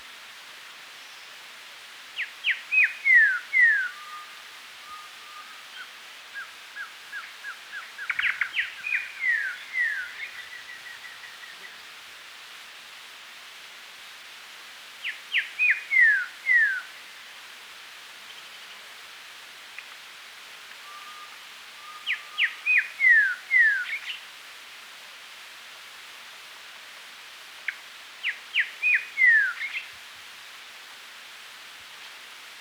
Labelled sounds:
Blue-grey Saltator (Saltator coerulescens)